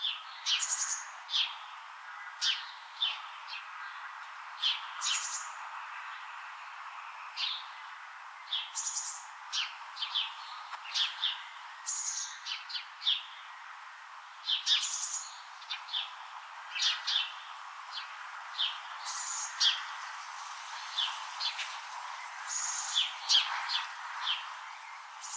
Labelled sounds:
House Sparrow (Passer domesticus)
- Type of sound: call